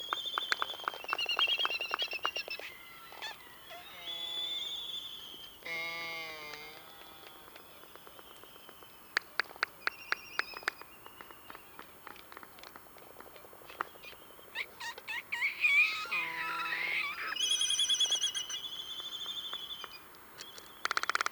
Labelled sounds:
Laysan Albatross (Phoebastria immutabilis)
- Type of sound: call